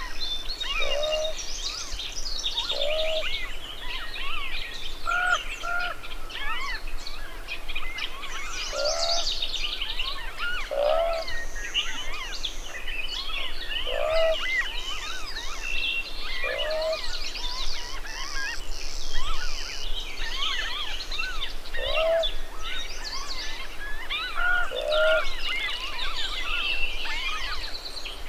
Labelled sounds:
Franklin's Gull (Leucophaeus pipixcan)
- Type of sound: call